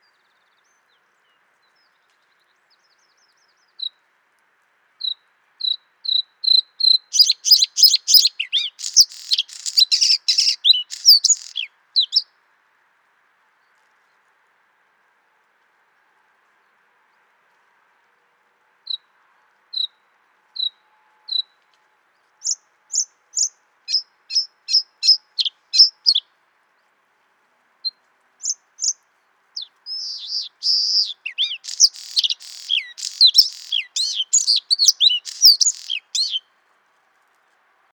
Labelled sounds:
Bluethroat (Luscinia svecica)
- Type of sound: song